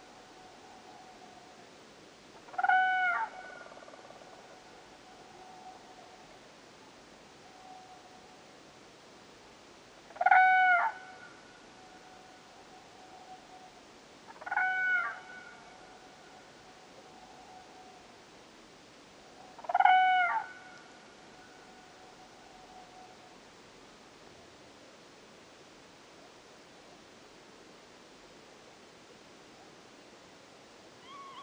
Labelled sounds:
Common Crane (Grus grus)